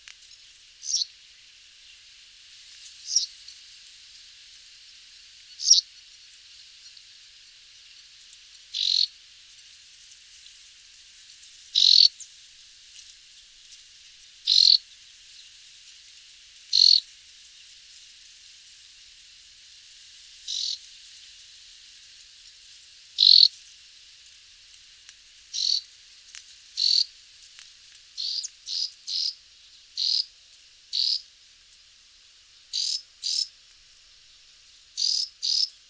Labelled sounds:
Graceful Prinia (Prinia gracilis)
- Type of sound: song